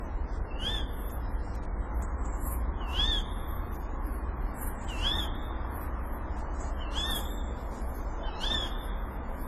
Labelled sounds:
Tawny Owl (Strix aluco)
- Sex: female
- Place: Gmina Strumień (near Strumień), Powiat cieszyński, śląskie, Poland
- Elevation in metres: 260
- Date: 2019-09-25 20:30